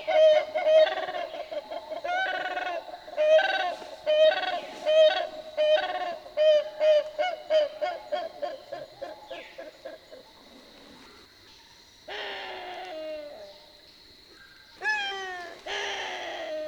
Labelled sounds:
Giant Ibis (Pseudibis gigantea)
- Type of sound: call